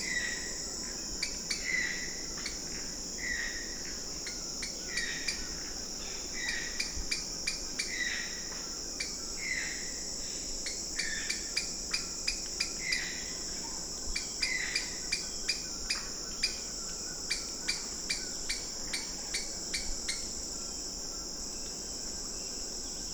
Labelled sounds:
White-eyed Tody-Tyrant (Hemitriccus zosterops)
- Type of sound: call